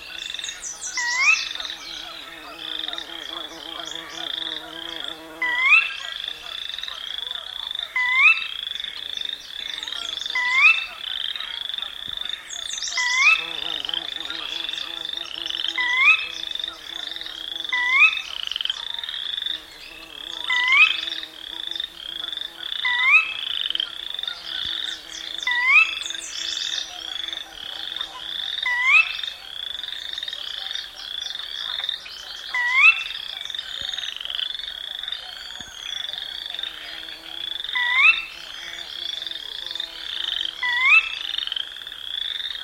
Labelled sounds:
Sora (Porzana carolina)